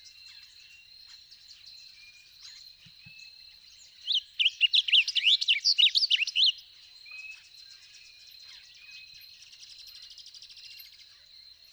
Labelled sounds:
Blue Grosbeak (Passerina caerulea)